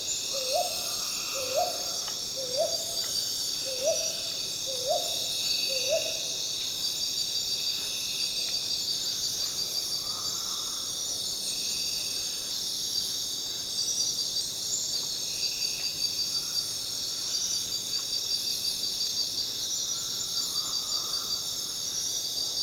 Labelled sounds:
Brown Hawk-Owl (Ninox scutulata)
- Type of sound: song